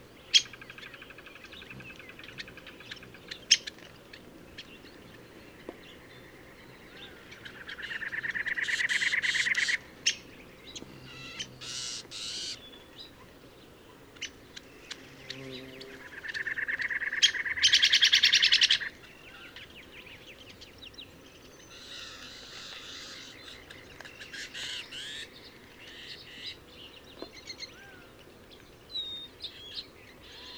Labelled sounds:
Ladder-backed Woodpecker (Dryobates scalaris)
- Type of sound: call